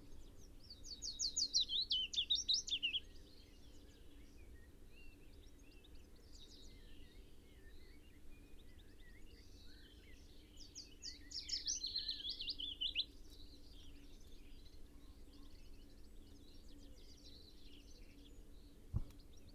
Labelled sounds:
Willow Warbler (Phylloscopus trochilus)
- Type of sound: song